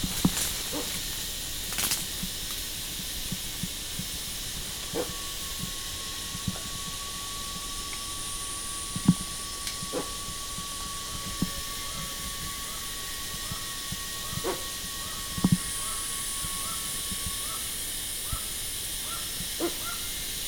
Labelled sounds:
Sira Curassow (Pauxi koepckeae)
- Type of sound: alarm call
- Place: Cerros del Sira, Peru
- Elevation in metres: 1400
- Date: 2016-09-09 10:00
- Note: Sunny clear day; brown female morphotype